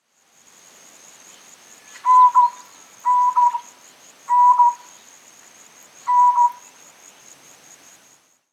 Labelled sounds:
Peaceful Dove (Geopelia placida)
- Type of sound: song
- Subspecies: placida
- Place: Artemis Station, Queensland, Australia
- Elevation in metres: 110
- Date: 2018-08-28 07:00